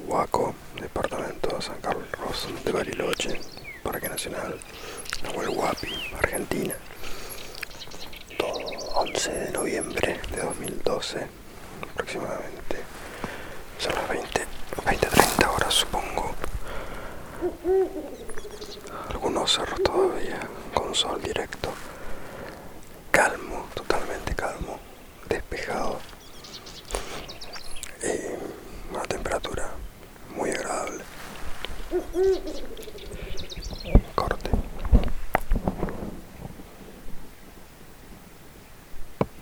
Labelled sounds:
Lesser Horned Owl (Bubo magellanicus)
- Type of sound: song